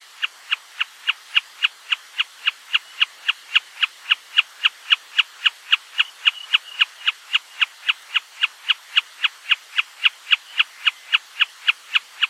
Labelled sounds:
Common Snipe (Gallinago gallinago)
- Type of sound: song
- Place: Oppdal, Sør-Trøndelag, Norway
- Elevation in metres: 1100
- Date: 2014-06-24 04:00
- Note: Singing from ground